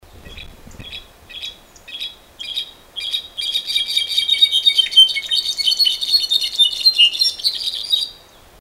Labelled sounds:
Brown-backed Solitaire (Myadestes occidentalis)
- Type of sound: song
- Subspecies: oberholseri
- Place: Finca El Pilar, San Cristobal El Bajo, Sacatepequez, Guatemala
- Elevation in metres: 1700
- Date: 2013-03-04 08:30
- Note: Singing from the canopy of pine-oak woodland